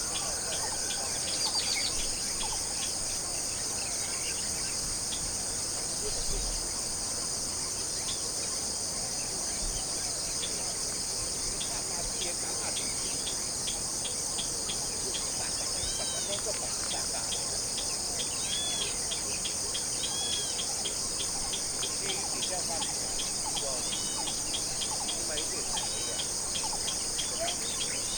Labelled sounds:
Slaty-breasted Rail (Lewinia striata)
- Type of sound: song